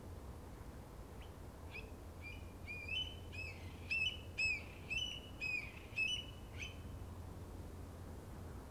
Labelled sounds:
Eurasian Stone-curlew (Burhinus oedicnemus)
- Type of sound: nocturnal flight call
- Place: Otegem, Belgium
- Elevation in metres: 30
- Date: 2024-04-05 23:06